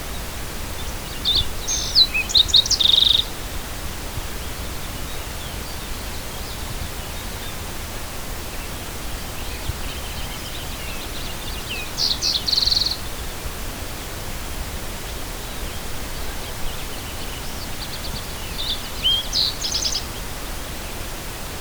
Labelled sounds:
Green-tailed Towhee (Pipilo chlorurus)
- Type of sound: song
- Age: adult
- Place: Sierra Nevada (near Nevada City), Placer County, California, United States
- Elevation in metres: 1700
- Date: 2021-06-02 19:30
- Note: Recording amplitude changed. Song coming from near the ground in a group of short pines between the road and a large area of bare granite. Other birds heard: Chipping Sparrow, Fox Sparrow